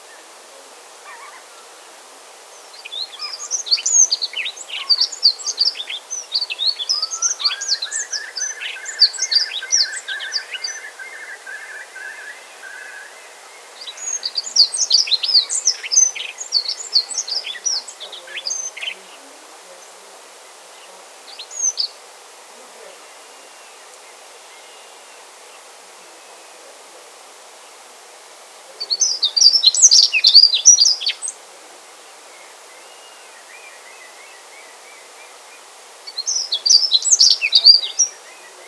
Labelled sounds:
Dunnock (Prunella modularis)
- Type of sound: song
- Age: adult
- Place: Straumsbukta SNI, Norway
- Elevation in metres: 10
- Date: 2021-04-25 06:00